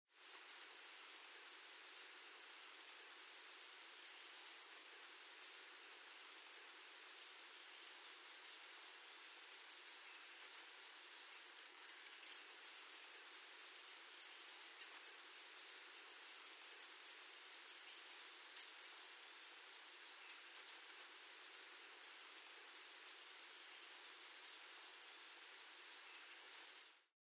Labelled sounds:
Olive Sparrow (Arremonops rufivirgatus)
- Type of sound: call
- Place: Santa Ana National Wildlife Refuge, Texas, United States
- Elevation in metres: 30
- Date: 2011-06-25 11:14